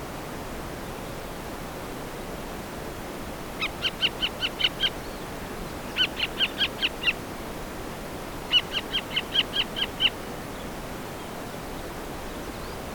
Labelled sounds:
Western Marsh Harrier (Circus aeruginosus)